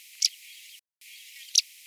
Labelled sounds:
African Pipit (Anthus cinnamomeus)
- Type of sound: call
- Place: Ngorongoro, Arusha Region, Tanzania
- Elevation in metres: 1700
- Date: 2018-06-10 11:30